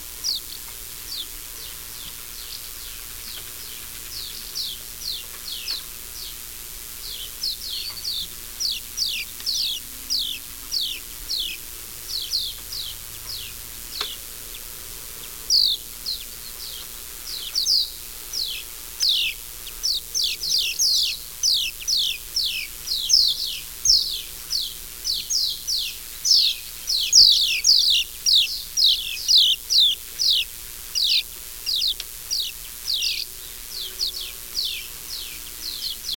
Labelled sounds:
Common House Martin (Delichon urbicum)
- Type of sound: call